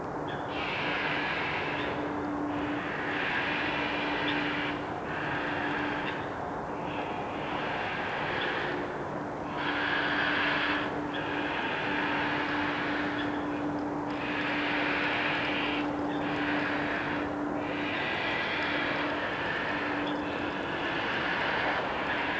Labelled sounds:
Grey Heron (Ardea cinerea)
- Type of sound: flight call, nocturnal flight call
- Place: Saclay, Essonne, Île-de-France, France
- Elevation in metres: 150
- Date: 2018-04-06 01:00